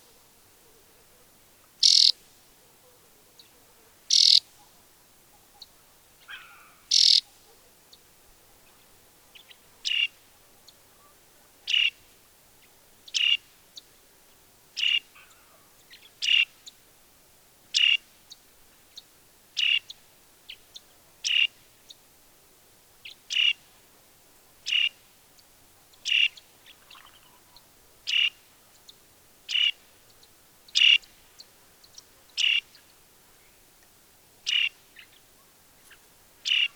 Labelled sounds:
Great Grey Shrike (Lanius excubitor)
- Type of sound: song